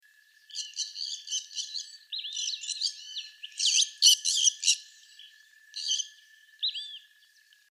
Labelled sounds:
Green-cheeked Parakeet (Pyrrhura molinae)
- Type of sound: call
- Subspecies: molinae
- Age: adult
- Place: Reserva Paraba Frente Roja (Armonia), Departamento de Cochabamba, Bolivia
- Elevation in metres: 1500
- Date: 2021-11-20 09:54
- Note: small group in flight (naked-eye ID only)